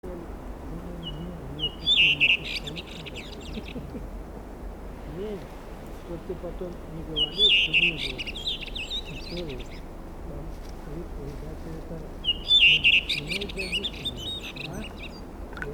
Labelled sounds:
Redwing (Turdus iliacus)
- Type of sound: song
- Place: Purovsky District, Yamalo-Nenets Autonomous Okrug, Russian Federation
- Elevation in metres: 60
- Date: 2018-06-05 19:30